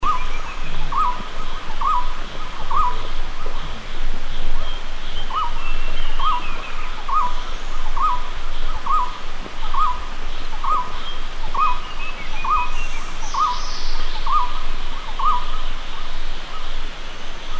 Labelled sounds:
Golden-throated Barbet (Psilopogon franklinii)
- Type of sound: song
- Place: Eaglenest Wildlife Sanctuary, Arunachal Pradesh, India
- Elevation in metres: 1300
- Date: 2011-04-19 11:45